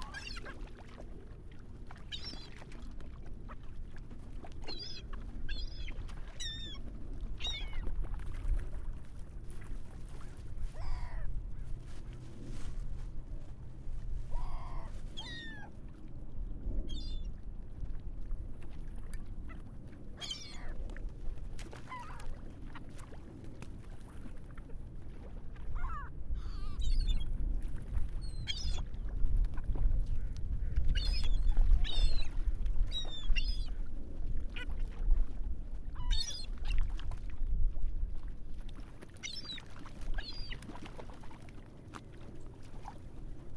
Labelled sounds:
Iceland Gull (Larus glaucoides)
- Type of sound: begging call